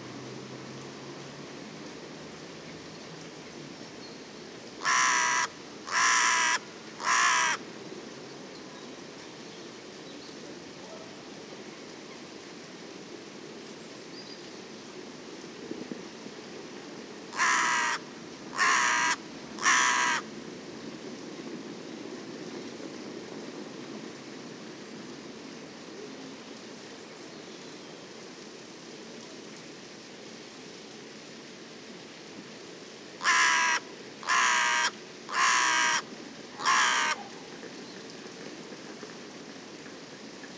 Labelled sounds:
Carrion Crow (Corvus corone)
- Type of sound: call